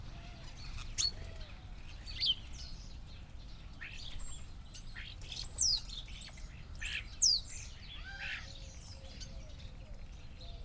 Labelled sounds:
Common Starling (Sturnus vulgaris)
- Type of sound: call
- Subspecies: vulgaris
- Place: Ryedale District (near Helperthorpe), North Yorkshire, England, United Kingdom
- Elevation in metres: 80
- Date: 2019-03-17 08:26
- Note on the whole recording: Starling call ... not filtered ... lavalier mics clipped to bag ... background noise ... taken from extended recording ... birds feeding